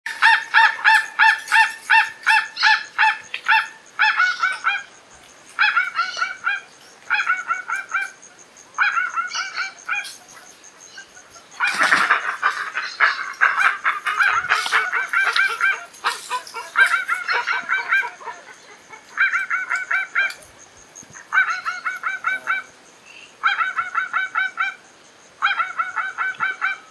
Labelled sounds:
Chestnut-bellied Guan (Penelope ochrogaster)
- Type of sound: song
- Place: Rio Claro region, Poconé, Mato Grosso, Brazil
- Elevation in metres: 120
- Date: 2017-10-16 17:14